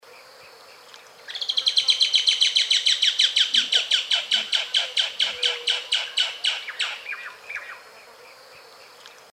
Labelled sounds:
Amazon Kingfisher (Chloroceryle amazona)
- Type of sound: song
- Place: Rio Pixaim, Poconé, Mato Grosso, Brazil
- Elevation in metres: 120
- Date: 2007-07-09 8:05
- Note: DCB 580-18